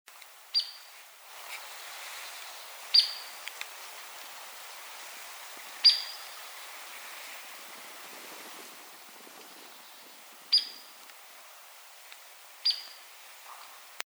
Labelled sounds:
Hairy Woodpecker (Leuconotopicus villosus)
- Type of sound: call
- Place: New River St Pk, Ashe Co, NC, United States
- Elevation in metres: 800
- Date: 2008-01-05 12:55
- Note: Natural calls from an unseen bird (sex undetermined) in mixed deciduous-pine woodland in campground, probably responding to a second individual off-mic